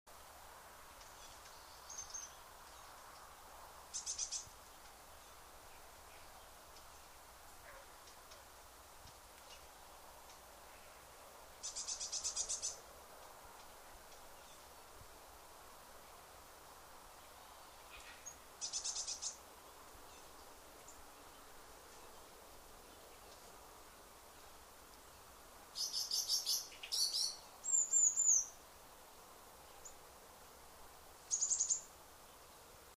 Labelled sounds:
Eurasian Blue Tit (Cyanistes caeruleus)
- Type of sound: call
- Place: parque del alamillo, sevilla, andalucía, Spain
- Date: 2015-11-22
- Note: En este parque se ha utilizado principalmente vegetación autóptona y además hay más macizos de matorral de lo acostumbrado en este tipo de lugares. También hay dos lagunas que se han hecho aprovechando el cercano río Guadalquivir. Por todo ésto y por su cercanía fluvial es un lugar con una alta diversidad ornítica